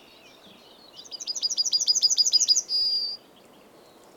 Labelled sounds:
Yellowhammer (Emberiza citrinella)
- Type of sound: song
- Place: Gmina Osieczna (near Osieczna), Leszno County, Greater Poland Voivodeship, Poland
- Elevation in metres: 80
- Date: 2022-04-16 06:40